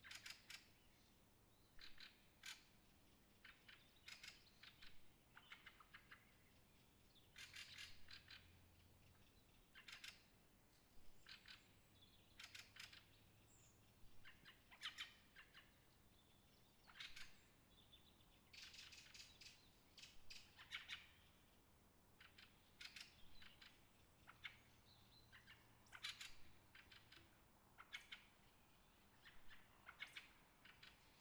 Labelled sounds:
Fieldfare (Turdus pilaris)
- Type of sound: call